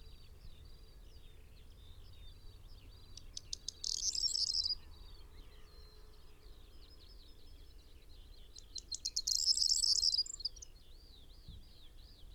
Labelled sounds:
Corn Bunting (Emberiza calandra)
- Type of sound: song